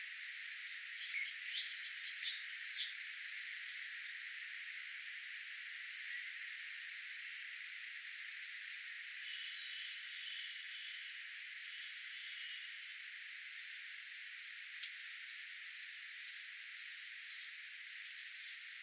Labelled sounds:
Anna's Hummingbird (Calypte anna)
- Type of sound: song